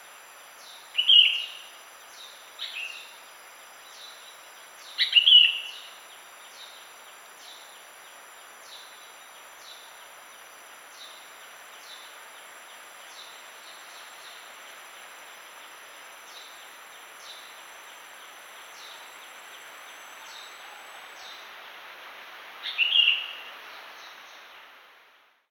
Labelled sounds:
Sooty-headed Bulbul (Pycnonotus aurigaster)
- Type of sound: song